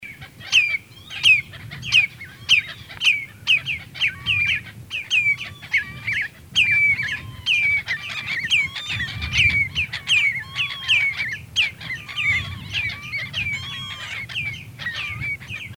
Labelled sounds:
Common Redshank (Tringa totanus)
- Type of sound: alarm call
- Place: Akio, Finland
- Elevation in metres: 2
- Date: 1982-06-29
- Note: Ref. tape B 565-598